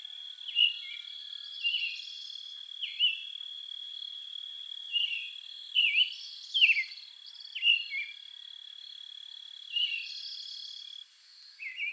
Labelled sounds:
Summer Tanager (Piranga rubra)
- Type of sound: song